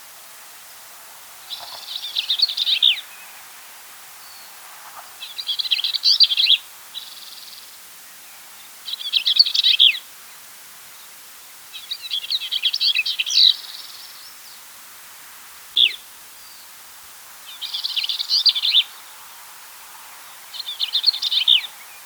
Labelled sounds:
Bell's Vireo (Vireo bellii)
- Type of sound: song